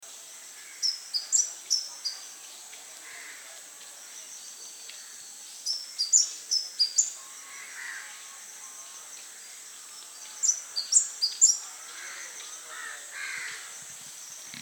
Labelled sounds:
Pemba Sunbird (Cinnyris pembae)
- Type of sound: song
- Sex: male
- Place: Wete, North Pemba Region, Tanzania
- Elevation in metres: 10
- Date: 2017-10-21 17:56